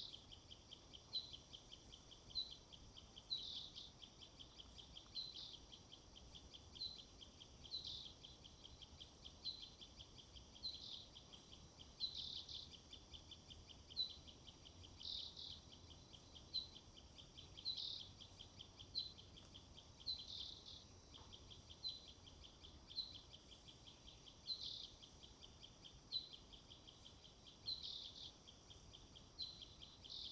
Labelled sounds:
Little Pied Flycatcher (Ficedula westermanni)
- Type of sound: song